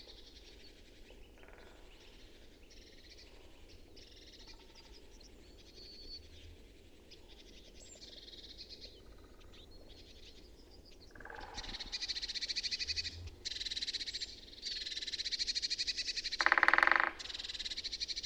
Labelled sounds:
Great Spotted Woodpecker (Dendrocopos major)
- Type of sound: drumming